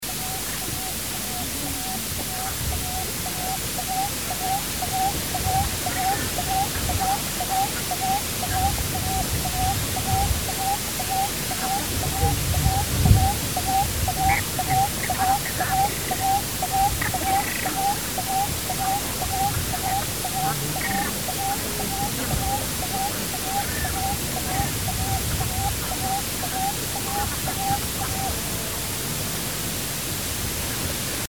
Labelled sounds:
Grey-breasted Seedsnipe (Thinocorus orbignyianus)
- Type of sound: song
- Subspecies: ingae
- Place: Jujuy: Bahía Escondida, Laguna de Vilama, Argentina
- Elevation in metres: 4496
- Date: 2019-02-05 14:54